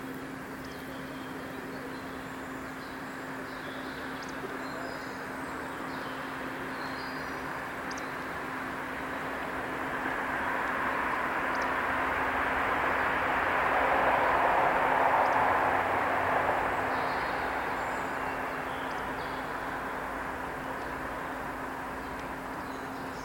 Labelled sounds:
Eurasian Woodcock (Scolopax rusticola)
- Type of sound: flight call
- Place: Gmina Olkusz (near Żurada), olkuski, małopolskie, Poland
- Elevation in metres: 360
- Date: 2015-06-27 20:30